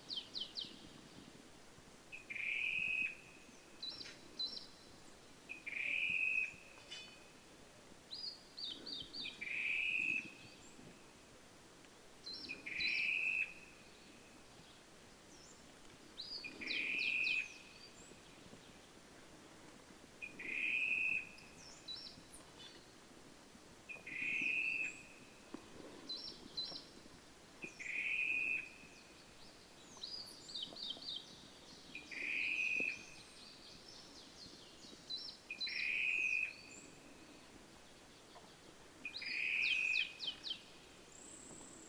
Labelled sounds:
Panao Antpitta (Grallaria oneilli)
- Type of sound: song?